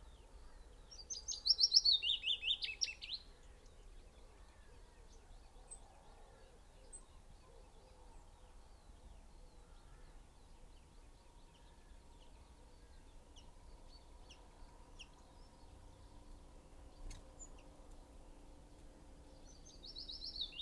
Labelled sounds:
Willow Warbler (Phylloscopus trochilus)
- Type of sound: song